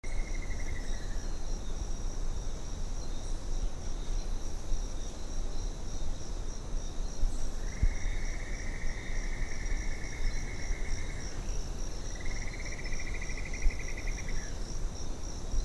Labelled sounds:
Cinnamon-throated Woodcreeper (Dendrexetastes rufigula)
- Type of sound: song
- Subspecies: devillei
- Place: Porto Velho, Rondônia, Brazil
- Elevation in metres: 120
- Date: 2011-02-14 11:30